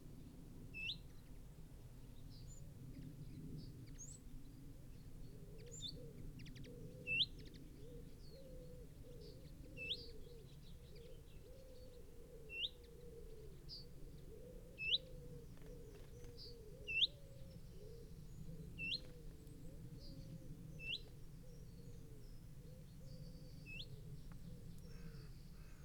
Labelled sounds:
Willow Warbler (Phylloscopus trochilus)
- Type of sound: call